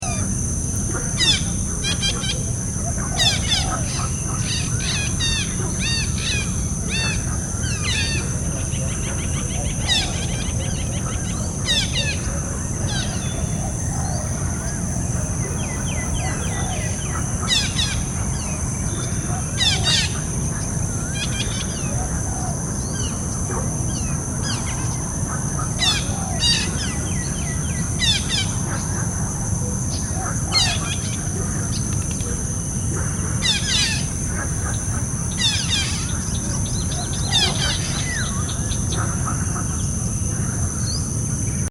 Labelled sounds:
Red-breasted Parakeet (Psittacula alexandri)
- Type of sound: call
- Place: Neo Tiew Lane, Singapore
- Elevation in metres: 10
- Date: 2016-12-25 07:30